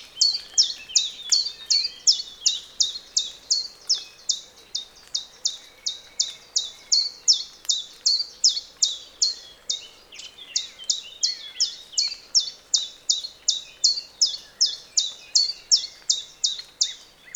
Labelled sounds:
Common Chiffchaff (Phylloscopus collybita)